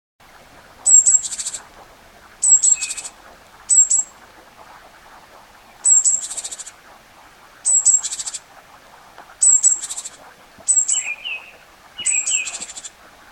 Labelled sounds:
Great Tit (Parus major)
- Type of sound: call
- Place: Martviloto, Strelcha, Pazardzhik Province, Bulgaria
- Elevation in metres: 480
- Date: 2015-05-26 17:40